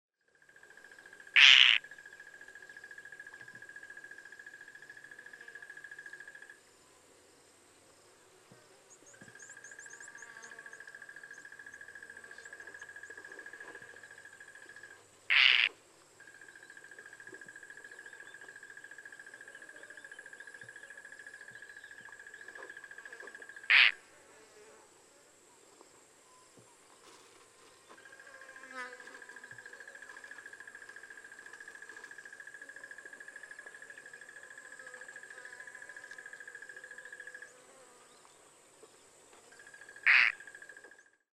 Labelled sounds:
Lilac-breasted Roller (Coracias caudatus)
- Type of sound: call
- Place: Mahango Game reserve, Namibia
- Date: 2016-11-19 9:00